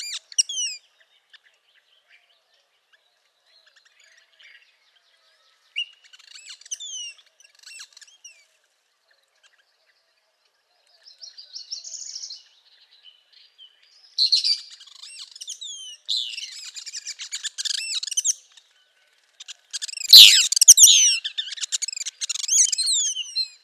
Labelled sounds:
Tropical Parula (Setophaga pitiayumi)
- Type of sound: song